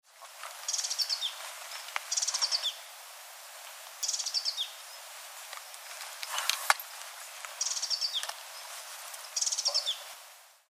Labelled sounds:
Purple-banded Sunbird (Cinnyris bifasciatus)
- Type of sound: call
- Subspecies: microrhynchus
- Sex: male
- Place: Oloololo Escarpment, West Maasai Mara, Kenya
- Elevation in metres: 1800
- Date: 2016-11-01 08:00